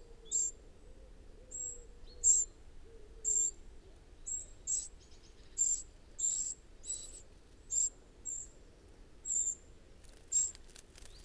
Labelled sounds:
Eurasian Wren (Troglodytes troglodytes)
- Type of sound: call